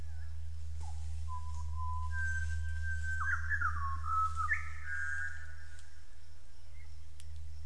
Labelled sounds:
Pied Butcherbird (Cracticus nigrogularis)
- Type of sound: song
- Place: K09, Kakadu, West Arnhem Shire, Northern Territory, Australia
- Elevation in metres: 30
- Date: 2018-05-02 06:50